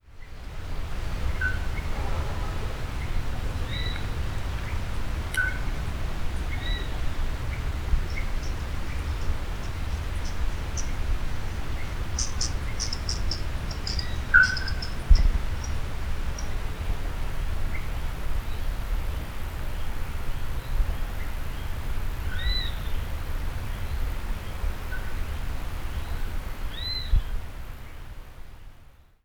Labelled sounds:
Bare-throated Bellbird (Procnias nudicollis)
- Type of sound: song
- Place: Jundiaí, SP. Serra do Japi, Brazil
- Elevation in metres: 950
- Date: 2016-09-05 08:30
- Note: ID 100% certain; filter: amplify (+14dB); altitudinal atlantic forest; ~30m from mic; temperature around 17ºC (w/ mist). Recorded with ZOOM H5n and Sennheiser ME66 shotgun mic